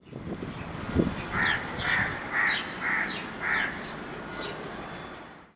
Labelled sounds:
House Crow (Corvus splendens)
- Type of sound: call
- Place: Qism Ras Ghareb, Red Sea Governorate, Egypt
- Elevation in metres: 20
- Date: 2017-04-28 16:00